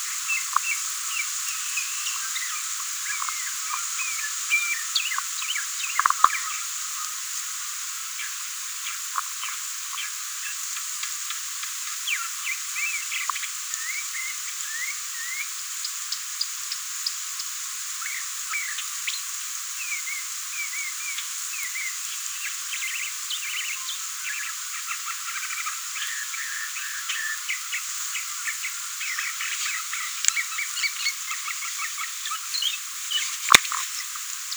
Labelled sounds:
Northern Mockingbird (Mimus polyglottos)
- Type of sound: song